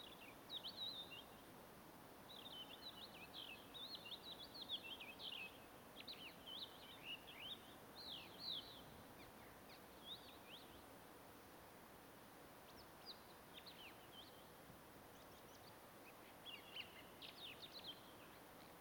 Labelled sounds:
Crested Lark (Galerida cristata)
- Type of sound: song